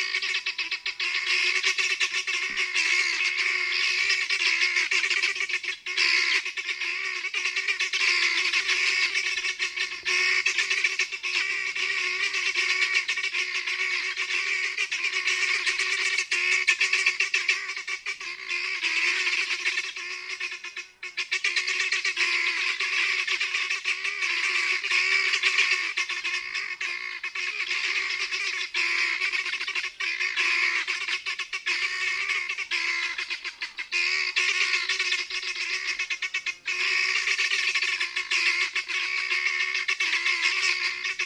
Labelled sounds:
Helmeted Guineafowl (Numida meleagris)
- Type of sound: alarm call